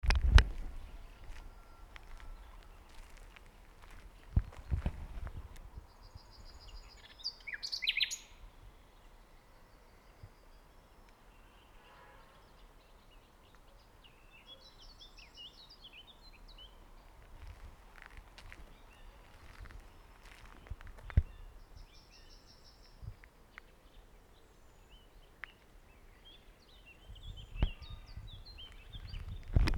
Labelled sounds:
Common Nightingale (Luscinia megarhynchos)
- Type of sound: song
- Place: Gmina Gostyń (near Gostyn), gostyński, wielkopolskie, Poland
- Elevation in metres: 90
- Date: 2019-05-01 11:00